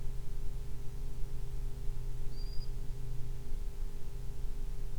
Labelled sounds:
Common Sandpiper (Actitis hypoleucos)
- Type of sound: nocturnal flight call
- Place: Minnertsga, Waadhoeke, Friesland, Netherlands
- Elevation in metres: 0
- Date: 2023-04-30 04:30